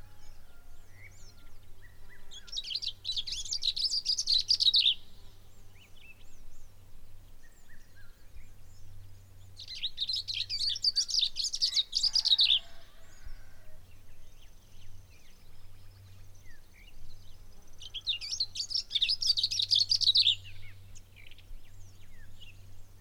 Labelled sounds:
Cape Grassbird (Sphenoeacus afer)
- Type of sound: song